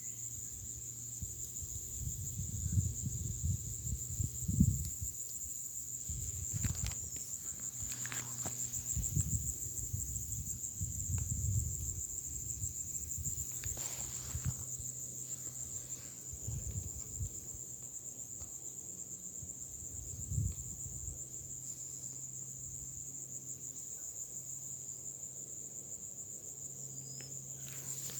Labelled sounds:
Gouldian Finch (Chloebia gouldiae)
- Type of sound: call